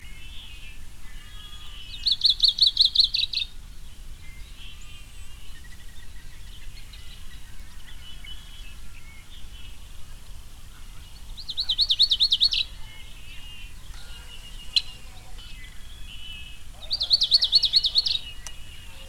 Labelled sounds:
Black-polled Yellowthroat (Geothlypis speciosa)
- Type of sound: song
- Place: Almoloya marshes, México, Mexico
- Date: 2003-04-18 13:00
- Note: ID certainty 100%. (Archiv. tape 169 side B track 1 seq. B)